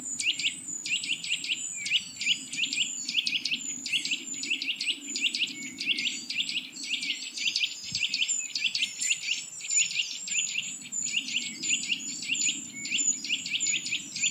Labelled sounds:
Eurasian Nuthatch (Sitta europaea)
- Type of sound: call, duet, song
- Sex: female, male
- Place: Gmina Łabowa (near Krynica), nowosądecki, Lesser Poland Voivodeship, Poland
- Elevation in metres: 850
- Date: 2022-03-13 07:00